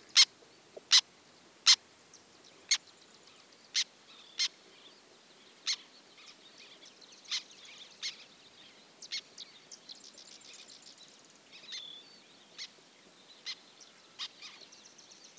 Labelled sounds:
Black Tern (Chlidonias niger)
- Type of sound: alarm call